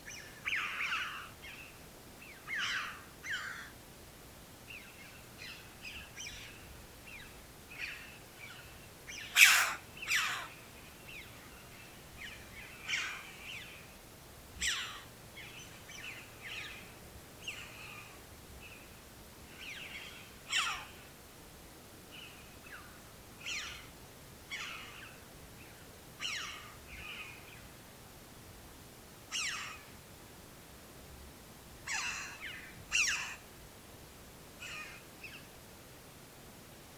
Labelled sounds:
Red-billed Chough (Pyrrhocorax pyrrhocorax)
- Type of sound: call